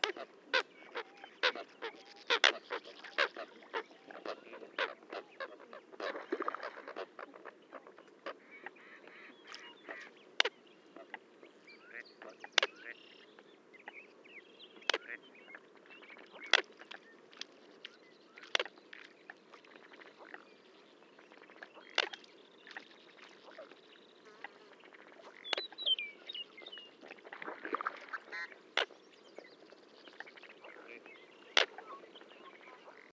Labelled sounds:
American Coot (Fulica americana)
- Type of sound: call